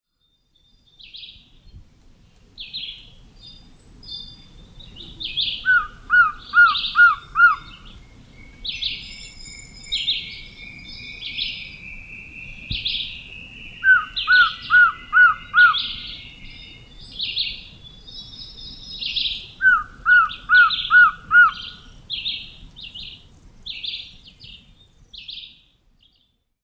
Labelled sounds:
Black-throated Trogon (Trogon rufus)
- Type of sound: song
- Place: Campo Belo do Sul - Santa Catarina State, Brazil
- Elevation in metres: 1017
- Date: 2011-12-11 17:19